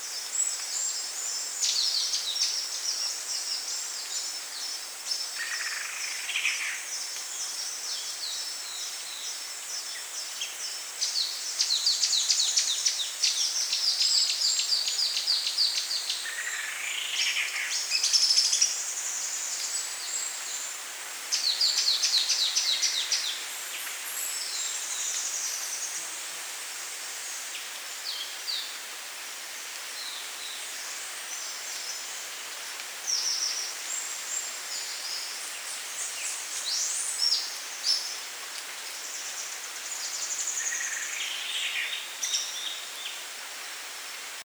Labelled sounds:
Orange-bellied Antwren (Terenura sicki)
- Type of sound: call